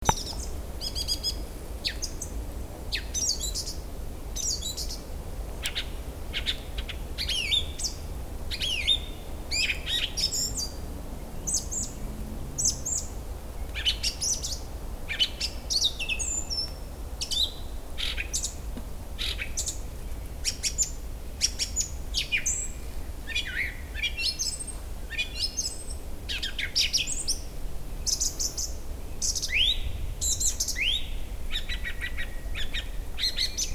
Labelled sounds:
Song Thrush (Turdus philomelos)
- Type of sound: song
- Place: Proletarsky, Russian Federation
- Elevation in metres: 110
- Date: 2016-04-25 18:30